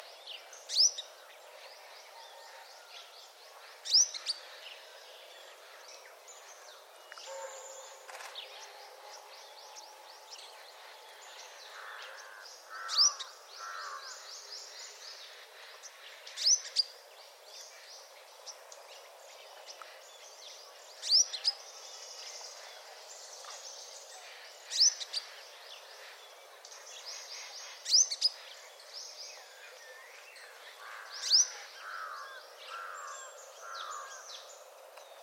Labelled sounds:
Vigors's Sunbird (Aethopyga vigorsii)
- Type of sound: song
- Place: Tanasa, Thane, Maharashtra, India
- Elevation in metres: 120
- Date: 2019-01-12 07:30